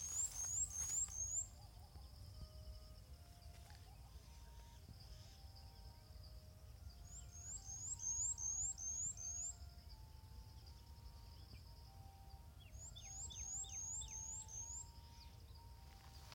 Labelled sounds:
Jerdon's Bush Lark (Mirafra affinis)
- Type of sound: song
- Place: Thailavaram, Kanchipuram, Tamil Nadu, India
- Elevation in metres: 50
- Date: 2017-12-10 17:30
- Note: One among the mnay birds that were displaying and siniging